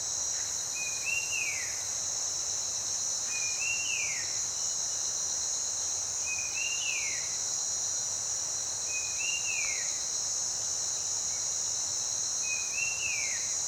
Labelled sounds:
Brown-capped Babbler (Pellorneum fuscocapillus)
- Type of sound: song